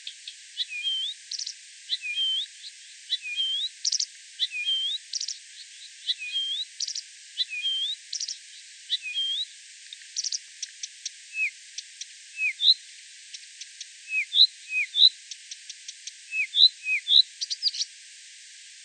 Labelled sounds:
Blyth's Reed Warbler (Acrocephalus dumetorum)